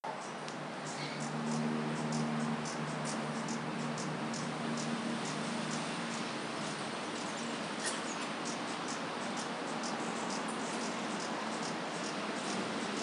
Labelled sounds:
Glittering-throated Emerald (Chionomesa fimbriata)
- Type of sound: song
- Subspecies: elegantissima
- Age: adult
- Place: calle 5 con transversal 3, urb. California Sur, mun. Sucre, Ccs, Miranda, Venezuela
- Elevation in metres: 850
- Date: 2020-02-27 18:14